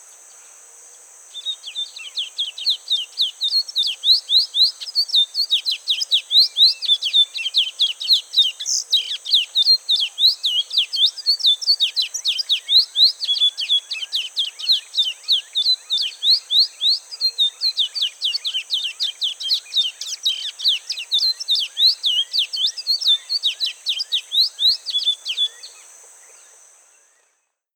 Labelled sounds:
Thick-billed Seed Finch (Sporophila funerea)
- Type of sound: song
- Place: Achiote, Colón, Panama
- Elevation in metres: 10
- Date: 2019-02-12 17:00